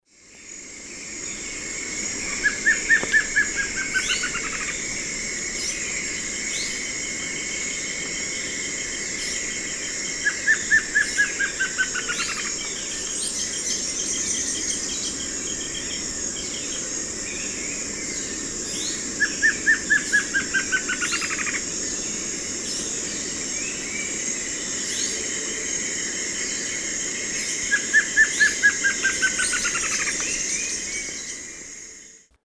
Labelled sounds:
Plain Antvireo (Dysithamnus mentalis)
- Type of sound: song
- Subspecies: aequatorialis
- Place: Manabí: Río Ayampe, Ecuador
- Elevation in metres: 50